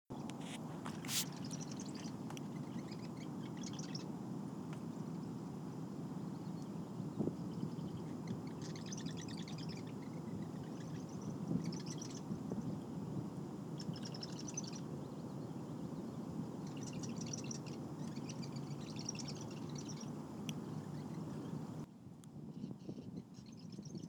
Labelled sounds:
Marsh Wren (Cistothorus palustris)
- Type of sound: song
- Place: Delvin Bay, Spanish Fort, Baldwin County, Alabama, United States
- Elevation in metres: 0
- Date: 2015-04-02 07:00
- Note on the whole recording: Presumed non-breeding/over-wintering individual; no birds were detected at this site later in the spring/summer 2015 to indicate nesting. Exact location not known, but was recorded in Delvin Bay on marsh bird survey route. Recording has been edited to cut out extraneous sounds, but recording still contains the same song bout by individual. Recorded using iPhone 5s and RODE REC app